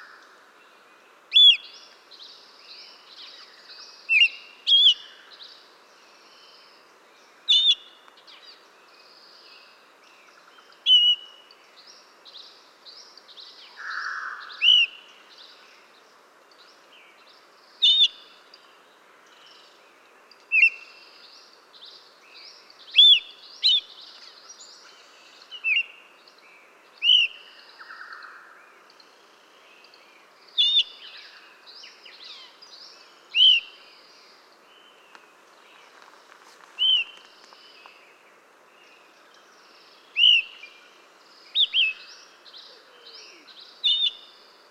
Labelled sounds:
Austral Thrush (Turdus falcklandii)
- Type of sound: song